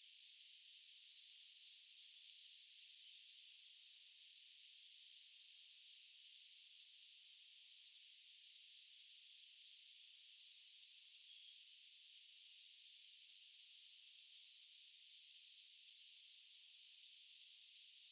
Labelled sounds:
European Robin (Erithacus rubecula)
- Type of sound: call